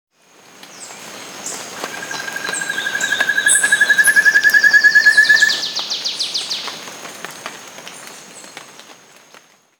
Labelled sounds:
Black-headed Antthrush (Formicarius nigricapillus)
- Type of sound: song
- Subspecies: destructus
- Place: Anchicayá Nature Camp, Colombia
- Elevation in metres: 850
- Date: 2019-04-01 06:30